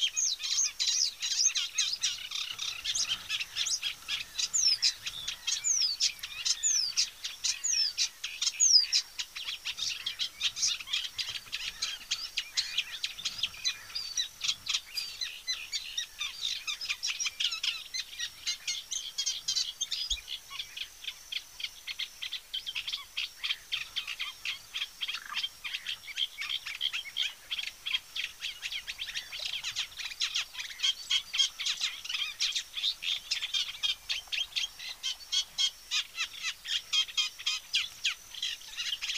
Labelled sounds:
African Reed Warbler (Acrocephalus baeticatus)
- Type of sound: song